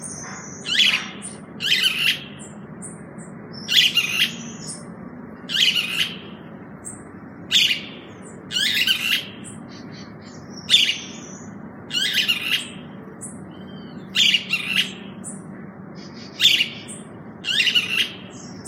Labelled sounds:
Boat-billed Flycatcher (Megarynchus pitangua)
- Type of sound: call
- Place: Campinas, São Paulo, Brazil
- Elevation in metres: 650
- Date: 2019-02-13 06:30
- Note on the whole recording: In my garden